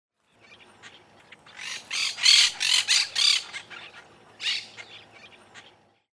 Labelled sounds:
Monk Parakeet (Myiopsitta monachus)
- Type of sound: flight call
- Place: Markham Park, Broward County, Florida, United States
- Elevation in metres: 0
- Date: 2016-01-30 11:59